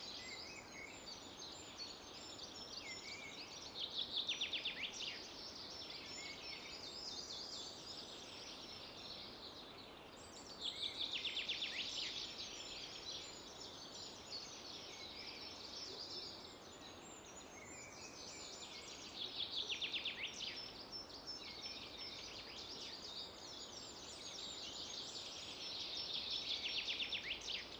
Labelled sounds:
Hazel Grouse (Tetrastes bonasia)
- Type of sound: song